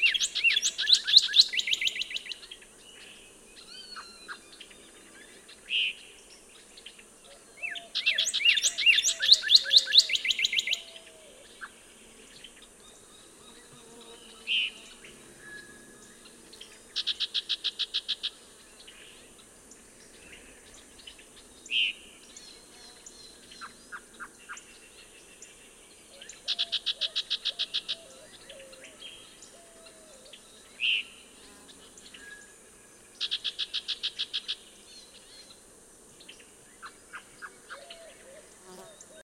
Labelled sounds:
Northern Cardinal (Cardinalis cardinalis)
- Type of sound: song